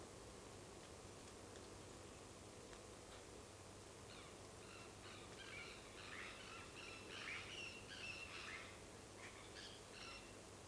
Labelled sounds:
Sandwich Tern (Thalasseus sandvicensis)
- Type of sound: flight call, nocturnal flight call
- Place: North Norfolk District (near Blakeney), Norfolk, England, United Kingdom
- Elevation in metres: 0
- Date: 2019-05-19 03:48
- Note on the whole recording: equalised below 500Hz to reduce background rumble